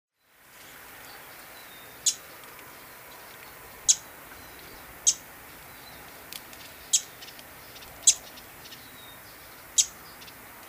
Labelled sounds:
Wilson's Warbler (Cardellina pusilla)
- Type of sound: call
- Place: Dairymart Ponds, San Diego County, California, United States
- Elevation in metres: 10
- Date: 2018-11-05 06:11